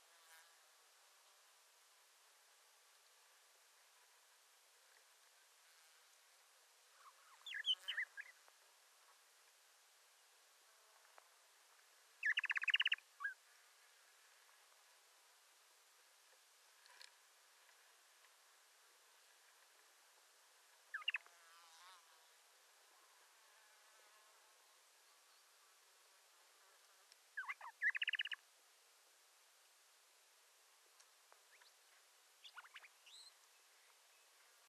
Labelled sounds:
Curve-billed Thrasher (Toxostoma curvirostre)